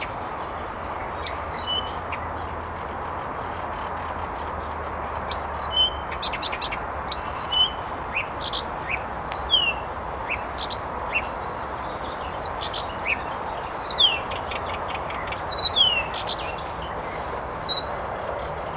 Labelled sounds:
Blyth's Reed Warbler (Acrocephalus dumetorum)
- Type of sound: song